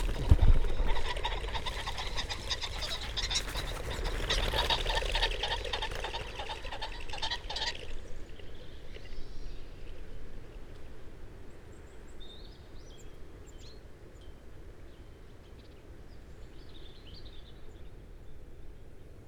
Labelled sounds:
Common Pheasant (Phasianus colchicus)
- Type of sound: alarm call, call, flight call, wing beats
- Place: Ryedale District (near West Lutton), North Yorkshire, England, United Kingdom
- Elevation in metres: 100
- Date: 2017-02-10 07:42